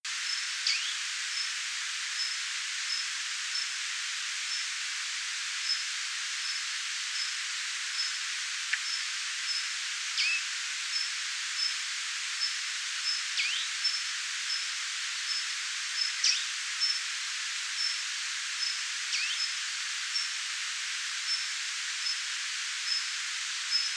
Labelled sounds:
Pallas's Leaf Warbler (Phylloscopus proregulus)
- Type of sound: call
- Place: Baikal Ringing Station, Tankhoy, Irkutsk, Russian Federation
- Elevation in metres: 440
- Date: 2018-05-15 09:50